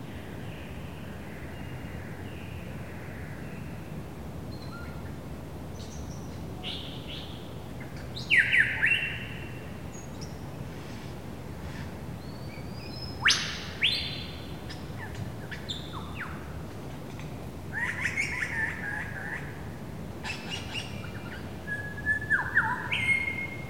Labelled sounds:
Superb Lyrebird (Menura novaehollandiae)
- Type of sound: song